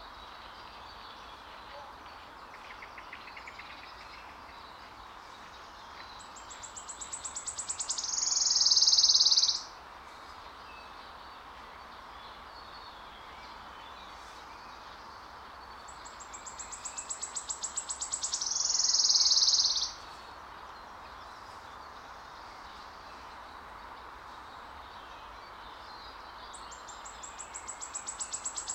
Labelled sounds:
Wood Warbler (Phylloscopus sibilatrix)
- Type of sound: song